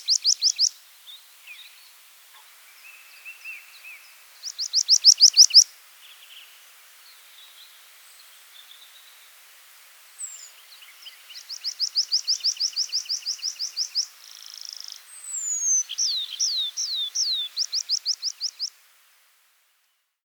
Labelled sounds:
Tree Pipit (Anthus trivialis)
- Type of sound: song